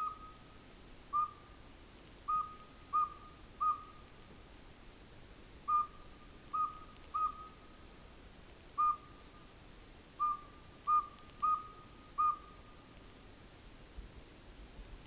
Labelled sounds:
Northern Saw-whet Owl (Aegolius acadicus)
- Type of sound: song